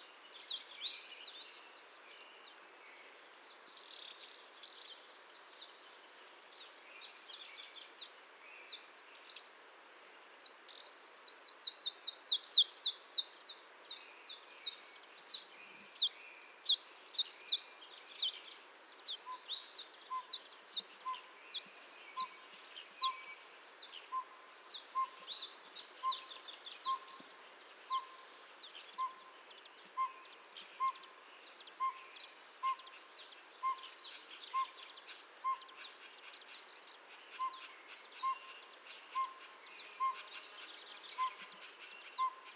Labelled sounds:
Northern Pygmy Owl (Glaucidium californicum)
- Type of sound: song